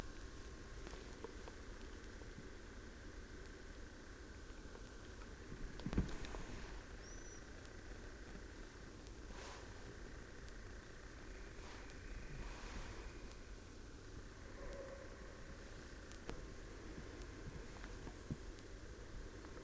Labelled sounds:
European Nightjar (Caprimulgus europaeus)
- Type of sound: song
- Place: Ekerö Municipality, Stockholms län, Sweden
- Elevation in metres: 40
- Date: 2020-05-28 01:22
- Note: Recording was modified by unnescessary noise from people arround was excluded (cut-out); highpass-filter was applied to reduce low-frequency noise and moderate increase of amplitude